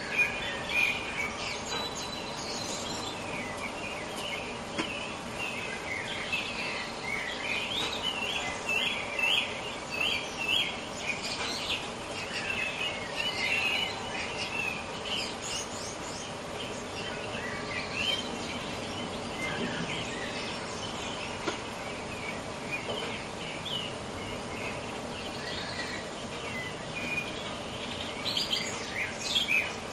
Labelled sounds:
Song Thrush (Turdus philomelos)
- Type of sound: song